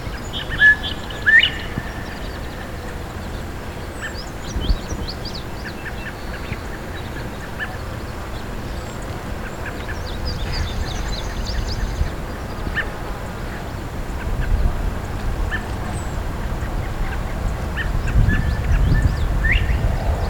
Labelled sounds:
Northern Bobwhite (Colinus virginianus)
- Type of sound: Song
- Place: Michigan, Monroe County, United States
- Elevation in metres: 185
- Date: 2007-07-18